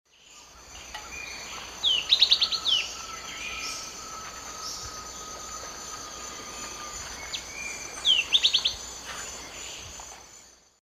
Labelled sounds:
Grey Antwren (Myrmotherula menetriesii)
- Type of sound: call
- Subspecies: pallida
- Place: Orellana: 'Tiputini Biodiversity Station', Ecuador
- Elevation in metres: 235